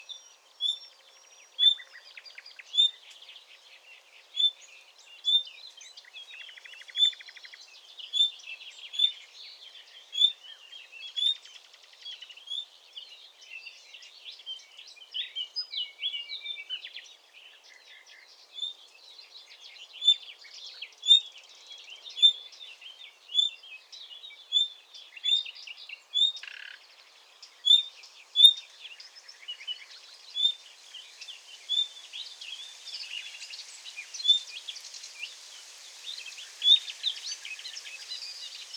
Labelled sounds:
Common Nightingale (Luscinia megarhynchos)
- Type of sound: call
- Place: Davron, Yvelines, Île-de-France, France
- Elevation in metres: 110
- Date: 2020-04-25 07:00